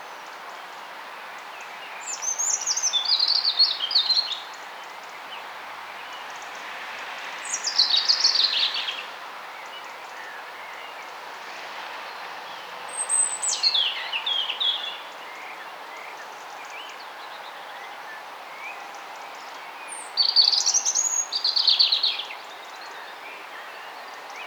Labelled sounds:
European Robin (Erithacus rubecula)